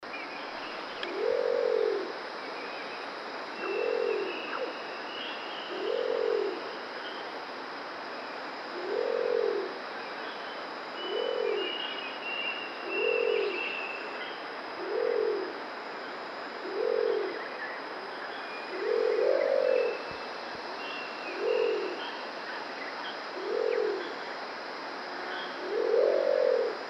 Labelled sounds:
Red-knobbed Imperial Pigeon (Ducula rubricera)
- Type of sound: call
- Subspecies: rufigula
- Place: Chupukama Ridge Guadalcanal 1320m, Solomon Islands
- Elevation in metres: 1250
- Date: 2015-09-16 17:57